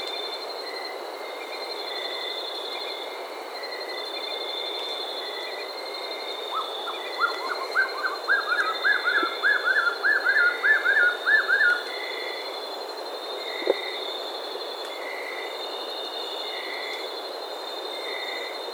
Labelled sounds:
Lyre-tailed Nightjar (Uropsalis lyra)
- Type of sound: song